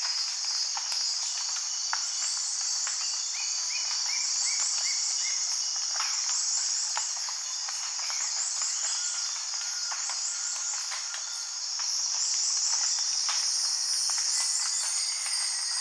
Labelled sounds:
White-chested Puffbird (Malacoptila fusca)
- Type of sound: song